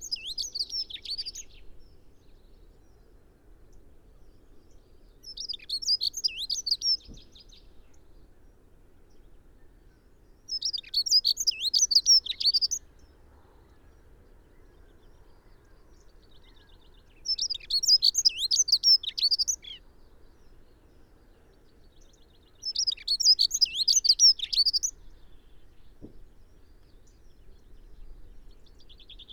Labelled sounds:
Dunnock (Prunella modularis)
- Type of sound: song